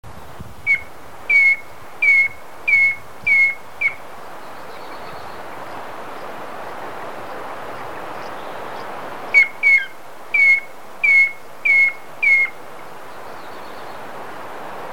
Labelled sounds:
Muisca Antpitta (Grallaria rufula)
- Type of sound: song
- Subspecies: cajamarcae
- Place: Sinchahuelito, Cerro Mishuanga, Cajamarca, Peru
- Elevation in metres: 3400